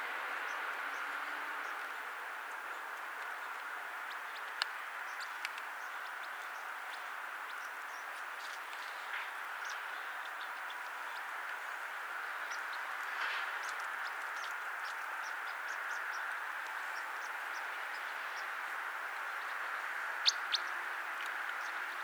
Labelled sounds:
Red Crossbill (Loxia curvirostra)
- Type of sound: call